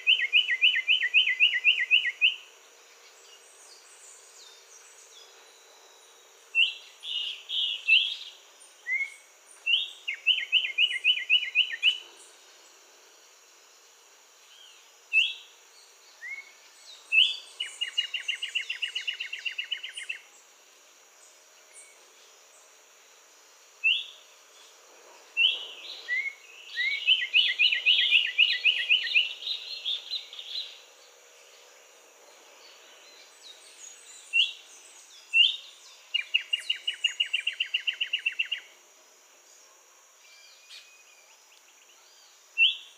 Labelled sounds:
Black-striped Sparrow (Arremonops conirostris)
- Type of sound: song